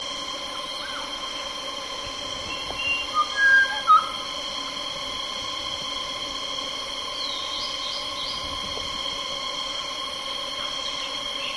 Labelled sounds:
Arafura Shrikethrush (Colluricincla megarhyncha)
- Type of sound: song
- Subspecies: megarhyncha
- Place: Tangguh, West Papua, Indonesia
- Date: 2002-03-25 09:35